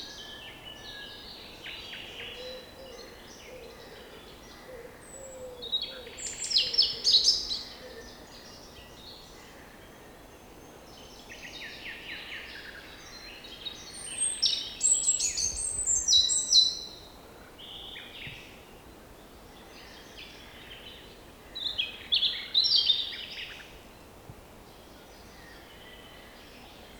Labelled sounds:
Eurasian Blackcap (Sylvia atricapilla)